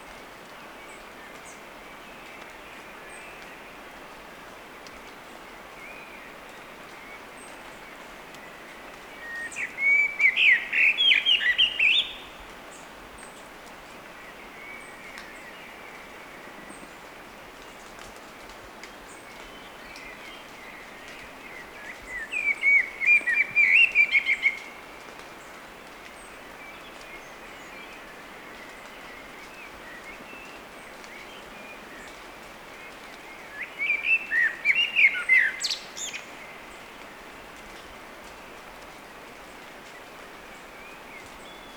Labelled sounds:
Common Blackbird (Turdus merula)
- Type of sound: song